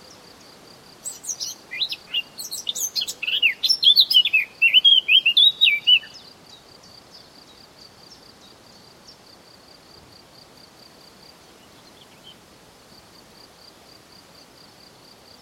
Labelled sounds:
Eurasian Blackcap (Sylvia atricapilla)
- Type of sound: song